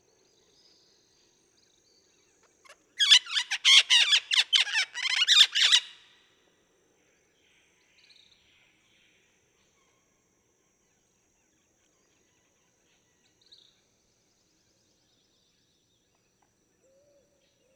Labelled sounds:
Cuban Amazon (Amazona leucocephala)
- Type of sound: call